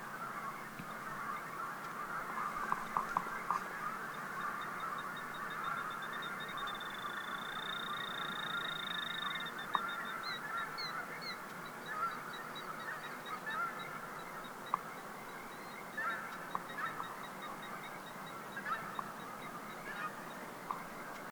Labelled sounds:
Killdeer (Charadrius vociferus)
- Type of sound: call